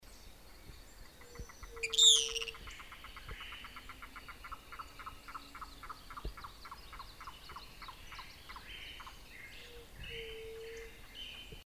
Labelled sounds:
Yellow-billed Cuckoo (Coccyzus americanus)
- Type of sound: call
- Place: Road to Santa Rosa at km 243 on Hwy 16, Sonora, Mexico
- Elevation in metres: 800
- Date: 2006-07-12 05:10